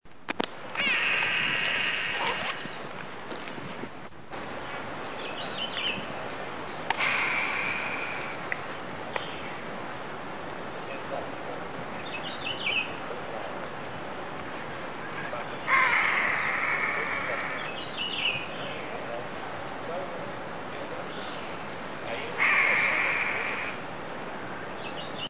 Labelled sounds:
Harris's Hawk (Parabuteo unicinctus)
- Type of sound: call
- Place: Recife, state of Pernambuco, Brazil
- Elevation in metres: 0
- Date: 2004-12-18 08:00
- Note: mangrove habitat